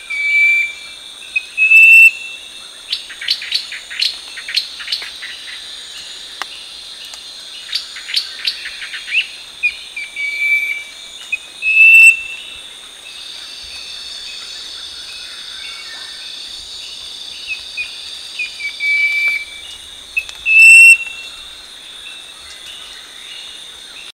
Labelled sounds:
Pale-breasted Illadopsis (Illadopsis rufipennis)